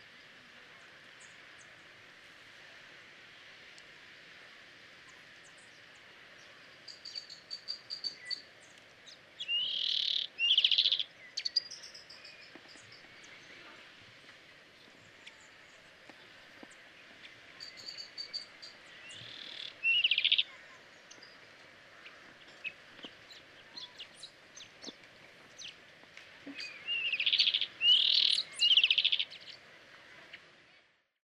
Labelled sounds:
Littoral Rock Thrush (Monticola imerina)
- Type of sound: song